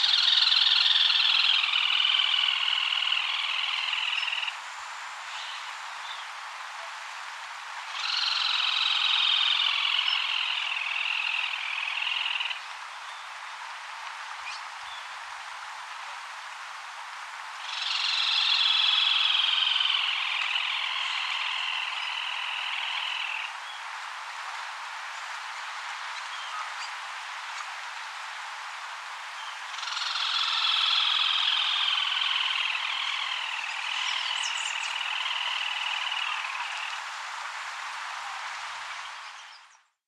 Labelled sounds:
Rufous-sided Crake (Laterallus melanophaius)
- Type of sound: ID certainty 100%. (Archiv. tape 524 side A track 149 seq. A)